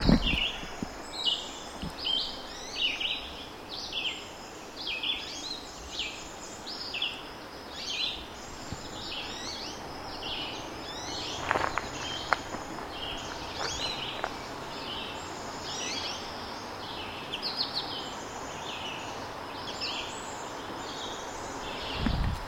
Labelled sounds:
Red-eyed Vireo (Vireo olivaceus)
- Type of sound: song
- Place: Echo Lake/Route 41 boat launch, Mount Vernon, Kennebec County, Maine, United States
- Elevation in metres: 100
- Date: 2017-06-12 09:24
- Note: Recorded in bushes at the edge of a boat launch. Equipment: Sony PCM-M10 and a Sennheiser ME67. Edits: trimmed and normalized to -3 dB